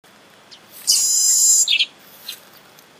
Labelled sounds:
White-browed Blackbird (Leistes superciliaris)
- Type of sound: song
- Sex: male
- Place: Santa Rita do Novo Destino, Goiás, Chácara Jayrson, Brazil
- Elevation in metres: 500
- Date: 2017-12-26 08:59